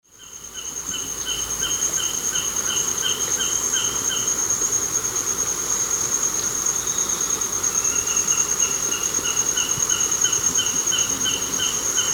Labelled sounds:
Choco Tapaculo (Scytalopus chocoensis)
- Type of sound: song
- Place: Esmeraldas: 2.7 km SSE Alto Tambo, Ecuador
- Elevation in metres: 825